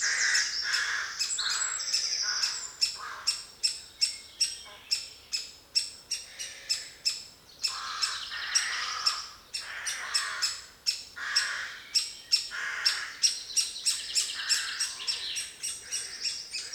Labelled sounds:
Great Spotted Woodpecker (Dendrocopos major)